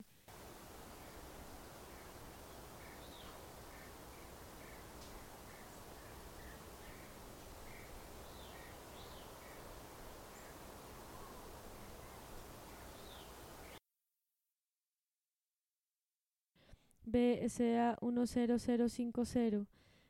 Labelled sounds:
Tawny-breasted Tinamou (Nothocercus julius)
- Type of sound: call
- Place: La Cristalina, Aranzazu, Caldas, Colombia
- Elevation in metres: 3100
- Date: 2002-02-22